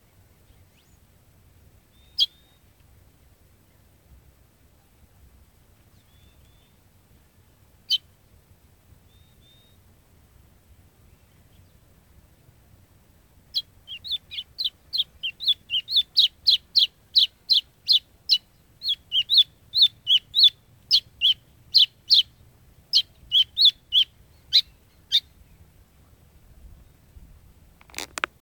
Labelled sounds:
White-throated Seedeater (Sporophila albogularis)
- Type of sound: song